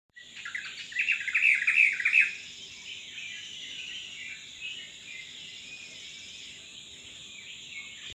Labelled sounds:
Bronzed Drongo (Dicrurus aeneus)
- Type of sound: call, song
- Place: Bardez (near Penha de França), North Goa, Goa, India
- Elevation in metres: 40
- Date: 2018-07-29 06:13